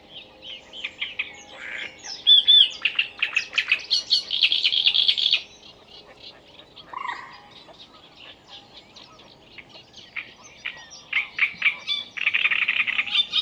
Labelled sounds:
Great Reed Warbler (Acrocephalus arundinaceus)
- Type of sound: song
- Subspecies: arundinaceus
- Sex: male
- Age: adult
- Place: RSPB Ham Wall, Glastonbury, Somerset, England, United Kingdom
- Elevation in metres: 2
- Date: 2023-05-06 17:30
- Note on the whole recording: Processed with high-pass and denoise filters on Adobe Audition. Male Great Reed Warbler singing in the reedbed on Loxton's Marsh Trail on an overcast day. Individual showing very well, flying between different song-post reeds